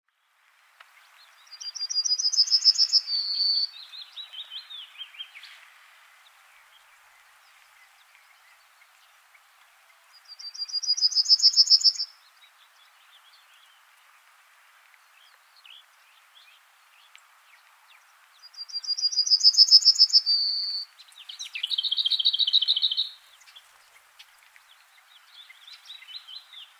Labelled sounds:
Yellowhammer (Emberiza citrinella)
- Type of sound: song
- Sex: male
- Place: Gmina Szreńsk (near Złotowo), Mława County, Masovian Voivodeship, Poland
- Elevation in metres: 110
- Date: 2014-04-14 09:30
- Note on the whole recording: Same bird XC174768. Habitat: swamp, willow thickets